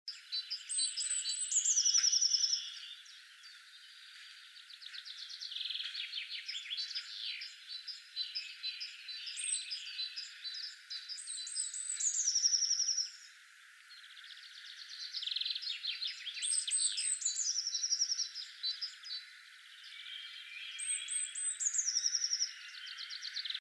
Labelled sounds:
Eurasian Blue Tit (Cyanistes caeruleus)
- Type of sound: song
- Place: Gedser, Danmarksgade, Denmark
- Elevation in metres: 8
- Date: 2017-04-16 05:15
- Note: Audition trim function used to cut away low frequency noise (person walking)